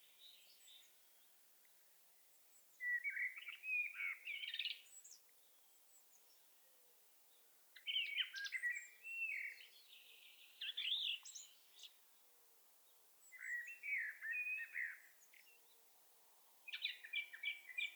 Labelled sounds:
Common Blackbird (Turdus merula)
- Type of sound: song